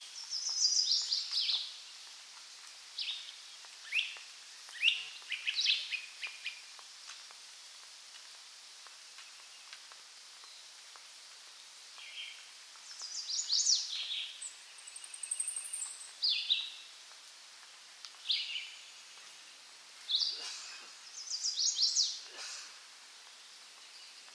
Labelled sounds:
Chestnut-sided Warbler (Setophaga pensylvanica)
- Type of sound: song
- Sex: male
- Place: Oak Hill, Davidson County, Tennessee, United States
- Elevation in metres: 240
- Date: 2015-05-08 12:00